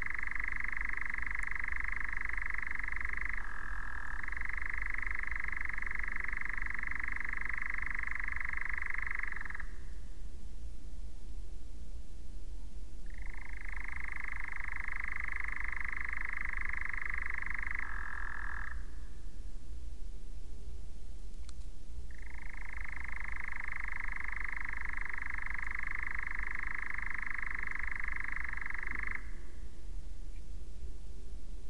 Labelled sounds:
European Nightjar (Caprimulgus europaeus)